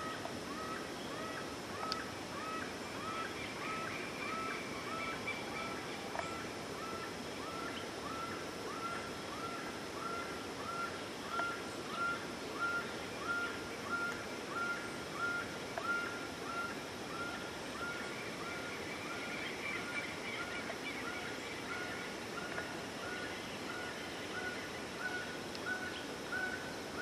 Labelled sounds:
Laughing Falcon (Herpetotheres cachinnans)
- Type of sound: call